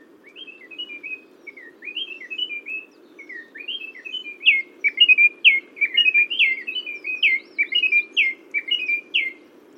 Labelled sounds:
Munchique Wood Wren (Henicorhina negreti)
- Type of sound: song
- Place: PNN Tatamá - Cerro Montezuma, Colombia
- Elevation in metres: 2400
- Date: 2017-01-15 07:00